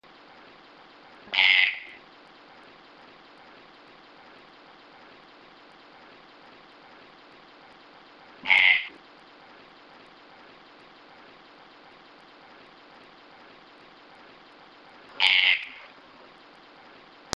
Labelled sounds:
Green-billed Toucan (Ramphastos dicolorus)
- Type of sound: song
- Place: Fazenda Castanheiras (APA -Bororé - Colonia) São Paulo, SP, Brazil
- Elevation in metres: 760
- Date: 2009-05-26 09:00
- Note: intervals this song was edited